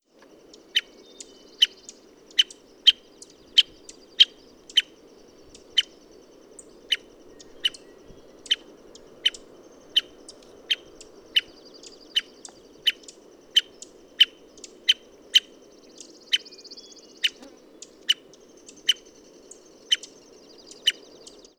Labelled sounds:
American Three-toed Woodpecker (Picoides dorsalis)
- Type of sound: call
- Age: adult
- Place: West Brook Ecological Reserve, Newfoundland and Labrador, Canada
- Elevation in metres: 180
- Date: 2011-06-30 10:06
- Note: Adult calling near active nest